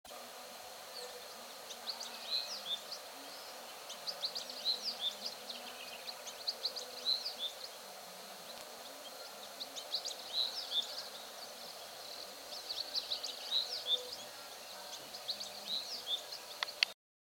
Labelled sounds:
Purple-throated Euphonia (Euphonia chlorotica)
- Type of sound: song
- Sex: female
- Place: Belo Oriente, Minas Gerais, Brazil
- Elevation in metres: 260
- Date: 2013-07-13 15:00